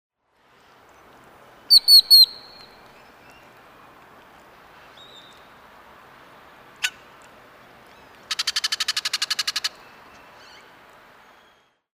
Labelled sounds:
Great-tailed Grackle (Quiscalus mexicanus)
- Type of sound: call
- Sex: male
- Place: Encanto Park (near Phoenix), Maricopa County, Arizona, United States
- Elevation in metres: 340
- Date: 2017-02-13 09:39